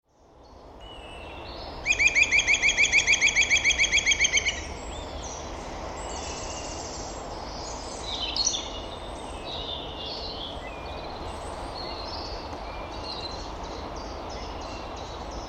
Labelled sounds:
Iberian Green Woodpecker (Picus sharpei)
- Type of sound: Advertising call
- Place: Touza das Aceñas, O Carreirón, Arousa, Pontevedra, Galicia, Spain
- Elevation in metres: 0
- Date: 2023-02-04 13:30
- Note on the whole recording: "Yaffle", 18-24 laughing notes